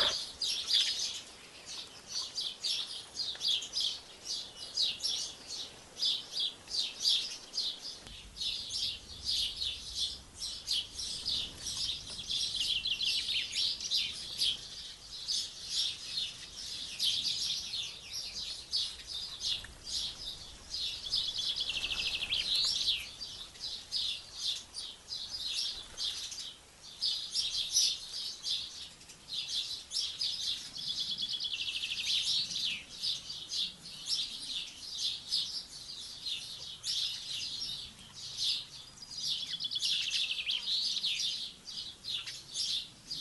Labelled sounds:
House Sparrow (Passer domesticus)